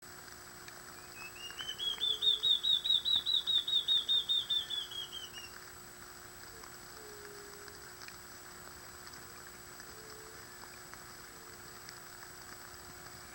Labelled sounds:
Large-tailed Antshrike (Mackenziaena leachii)
- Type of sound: song
- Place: Colônia Osório - Pelotas, Rio Grande do Sul, Brazil
- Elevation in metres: 100
- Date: 2008-07-27 12:03
- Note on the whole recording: raining